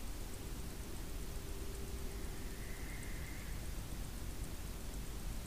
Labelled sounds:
Western Barn Owl (Tyto alba)
- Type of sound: call
- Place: Poelhuis Boerderijcamping (near Winterswijk Meddo), Winterswijk, Gelderland, Netherlands
- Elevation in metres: 30
- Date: 2022-05-04 02:47